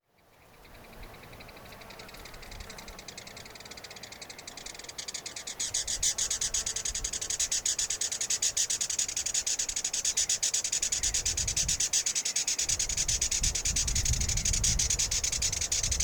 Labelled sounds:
Sardinian Warbler (Curruca melanocephala)
- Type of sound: call
- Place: Marjal dels Moros (Sagunt), Valencia, Comunidad Valenciana, Spain
- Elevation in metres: 0
- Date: 2021-03-11 11:08
- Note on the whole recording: Arbusto a escasos metros del mar